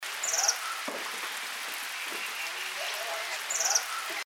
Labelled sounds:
Mountain Peltops (Peltops montanus)
- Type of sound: call
- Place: Tanah Rubu, Manokwari Regency, West Papua, Indonesia
- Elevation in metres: 1700
- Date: 2018-11-28 11:44